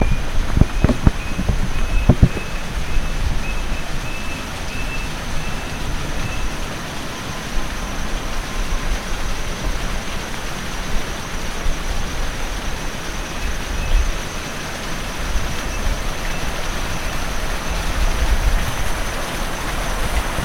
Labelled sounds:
Coppery-chested Jacamar (Galbula pastazae)
- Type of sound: song
- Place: Old Loja-Zamora Road. Sabanilla, Zamora, Provincia de Zamora Chinchipe, Ecuador
- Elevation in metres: 1400
- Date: 2020-01-27 16:26
- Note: With Short-tailed Antthrush singing